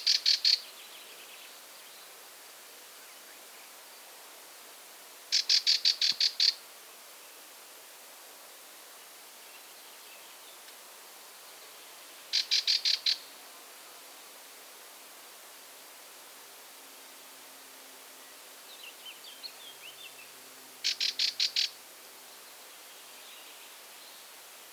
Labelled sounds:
Sardinian Warbler (Curruca melanocephala)
- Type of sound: call